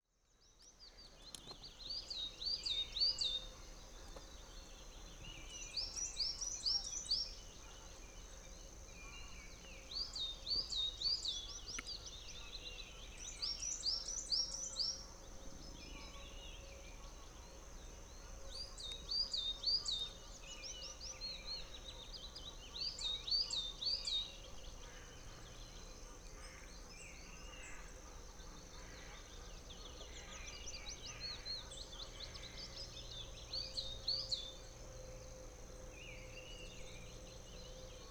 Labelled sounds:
Common Grasshopper Warbler (Locustella naevia)
- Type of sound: song
- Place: Kinloch, Isle of Rum, Scotland, United Kingdom
- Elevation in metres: 30
- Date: 2022-04-27 07:30